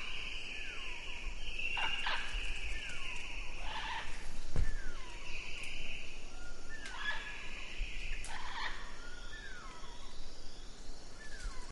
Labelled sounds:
Kawall's Amazon (Amazona kawalli)
- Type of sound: call